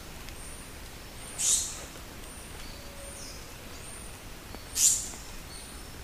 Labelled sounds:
Black-cheeked Gnateater (Conopophaga melanops)
- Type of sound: call
- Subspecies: nigrifrons
- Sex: male
- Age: adult
- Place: RPPN Gargaú, Santa Rita-PB, Paraíba, Brazil
- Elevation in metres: 30
- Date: 2022-08-16 06:00